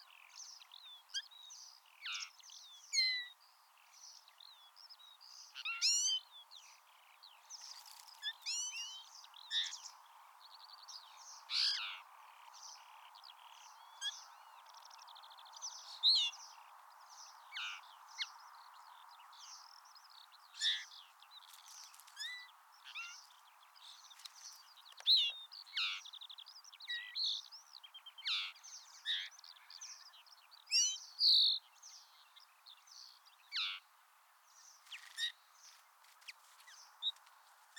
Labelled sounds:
Common Linnet (Linaria cannabina)
- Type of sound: song